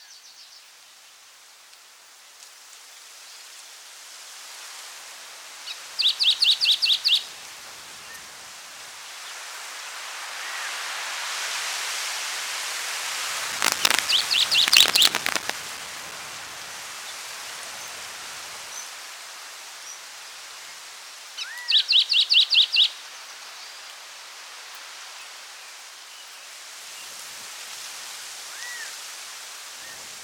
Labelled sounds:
Canyon Towhee (Melozone fusca)
- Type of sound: song